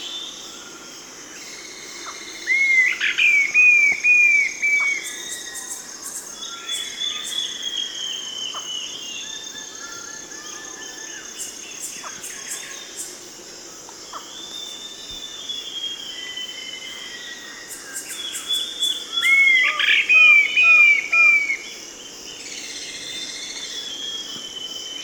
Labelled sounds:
Dusky-tailed Flatbill (Ramphotrigon fuscicauda)
- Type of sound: song
- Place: Concessie Maderera, Nicolas Suarez, Departamento de Pando, Bolivia
- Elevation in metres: 320
- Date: 2021-10-12 06:18